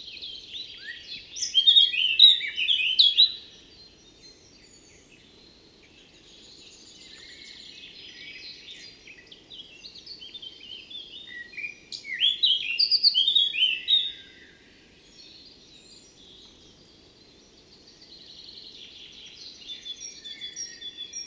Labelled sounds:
Eurasian Blackcap (Sylvia atricapilla)